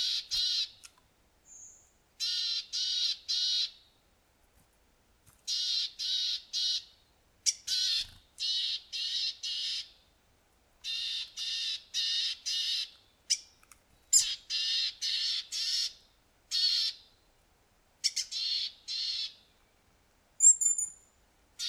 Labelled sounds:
Willow Tit (Poecile montanus)
- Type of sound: call